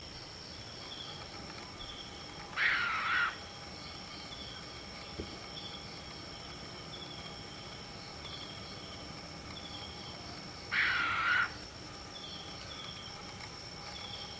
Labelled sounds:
Sri Lanka Frogmouth (Batrachostomus moniliger)
- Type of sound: call
- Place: Manipal, Udupi, Karnataka, India
- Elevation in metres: 100
- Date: 2014-11-23 18:30